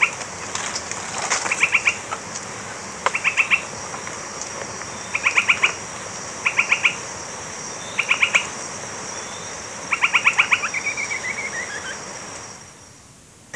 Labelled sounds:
White-crowned Tapaculo (Scytalopus atratus)
- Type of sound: song